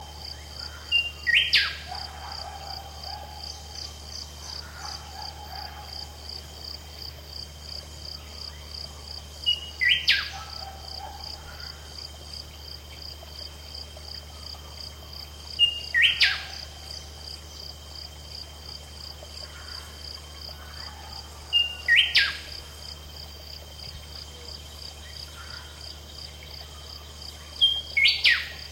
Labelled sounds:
Black-sided Robin (Poecilodryas hypoleuca)
- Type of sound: song
- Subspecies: hypoleuca
- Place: Tangguh, West Papua, Indonesia
- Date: 2002-03-25 06:00